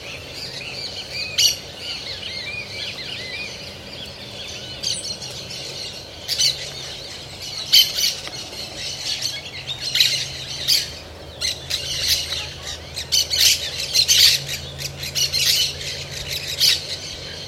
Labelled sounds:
Yellow-chevroned Parakeet (Brotogeris chiriri)
- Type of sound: call
- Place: Parque das Garças, Brasilia, Federal District, Brazil
- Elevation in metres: 1000
- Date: 2014-02-01 07:58